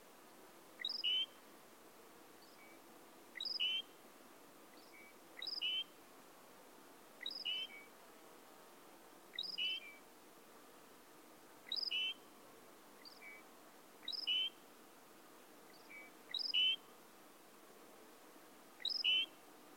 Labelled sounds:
Iberian Grey Shrike (Lanius meridionalis)
- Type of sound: song
- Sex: male
- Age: adult
- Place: La Montagnette (near Boulbon), Bouches-du-Rhone, Provence-Alpes-Côte d'Azur, France
- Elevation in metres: 140
- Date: 2023-04-07 09:30
- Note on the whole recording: Same bird as in XC795282, responding to another distant bird (territorial dispute)